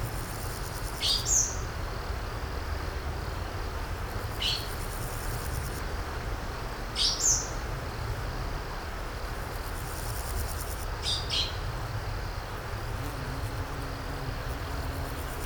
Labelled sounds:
Spotted Flycatcher (Muscicapa striata)
- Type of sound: call, song
- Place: Arrondissement de Vichy (near Le Breuil), Allier, Auvergne-Rhône-Alpes, France
- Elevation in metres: 320
- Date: 2022-07-15 15:30